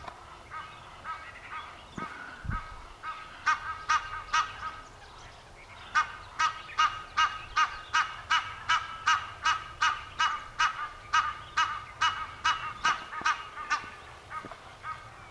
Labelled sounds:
Egyptian Goose (Alopochen aegyptiaca)
- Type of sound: call